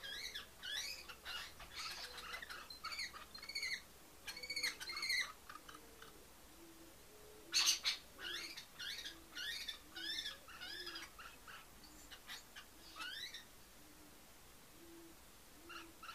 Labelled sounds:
Lesser Kestrel (Falco naumanni)